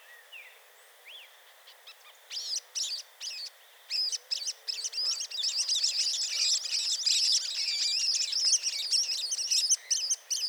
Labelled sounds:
White-collared Swift (Streptoprocne zonaris)
- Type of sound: flight call
- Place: Zamora-Chinchipe: between Chito turnoff and Balsas, Ecuador
- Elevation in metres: 1200
- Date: 2023-10-23 10:00